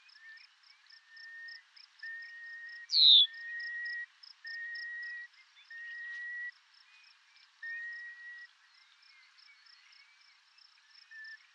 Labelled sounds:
Long-billed Curlew (Numenius americanus)